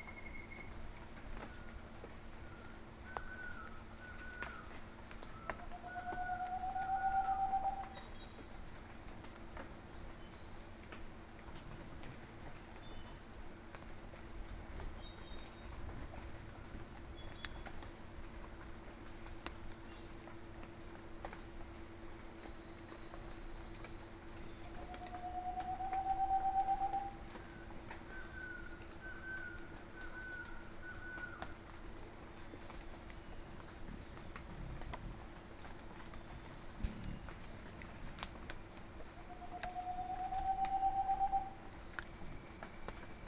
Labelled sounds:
Moustached Antpitta (Grallaria alleni)
- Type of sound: song